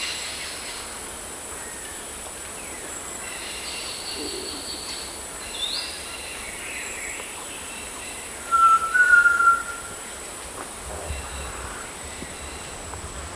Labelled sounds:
Elusive Antpitta (Grallaria eludens)
- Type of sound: song